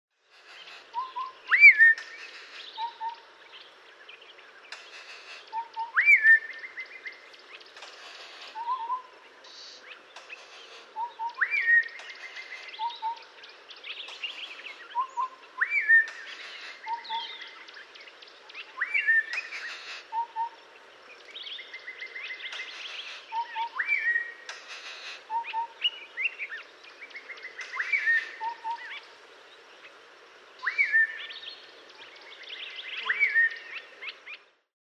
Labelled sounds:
Southern Boubou (Laniarius ferrugineus)